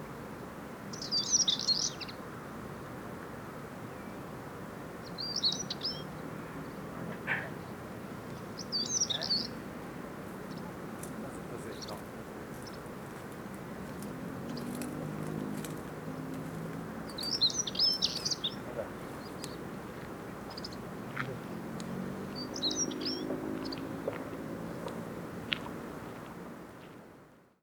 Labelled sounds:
European Stonechat (Saxicola rubicola)
- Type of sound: song